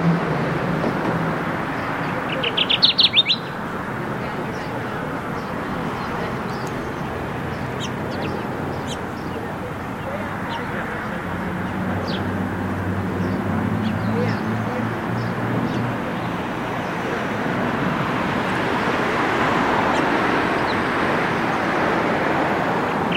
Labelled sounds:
Kirtland's Warbler (Setophaga kirtlandii)
- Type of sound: song